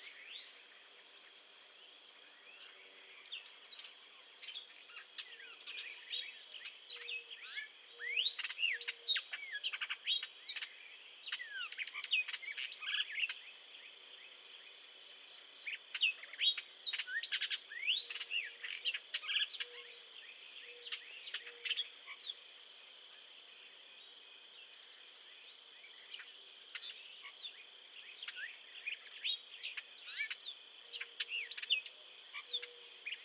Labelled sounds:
Hooded Oriole (Icterus cucullatus)